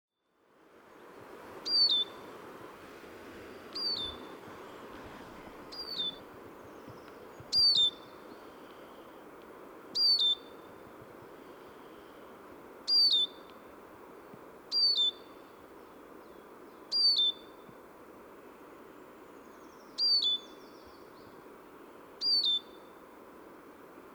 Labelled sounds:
Eurasian Siskin (Spinus spinus)
- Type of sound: call
- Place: Rotlia Stange, County of Hedmark, Norway
- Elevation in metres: 150
- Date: 2020-03-09 09:06